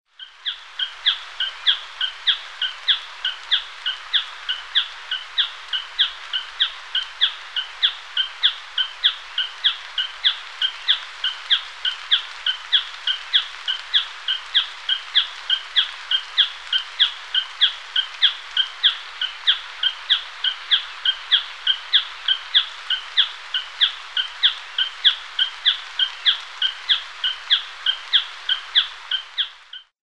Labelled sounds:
Magellanic Tapaculo (Scytalopus magellanicus)
- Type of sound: song
- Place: PN Lanin-Termas de Epulafquen, Neuquen, Argentina
- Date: 2002-01-24